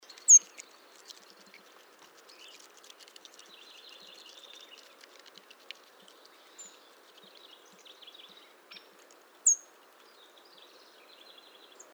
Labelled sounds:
Brown Creeper (Certhia americana)
- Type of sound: call
- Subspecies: albescens
- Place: South Fork Cave Creek Canyon, Chiricahua Mountains, Cochise County, Arizona, United States
- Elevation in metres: 1500
- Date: 2015-05-21 07:26